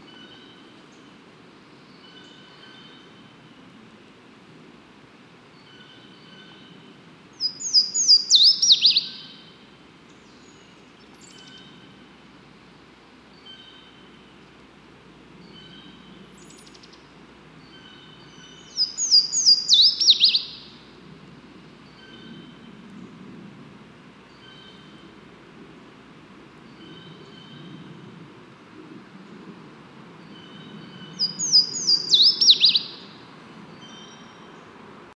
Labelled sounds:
Louisiana Waterthrush (Parkesia motacilla)
- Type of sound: song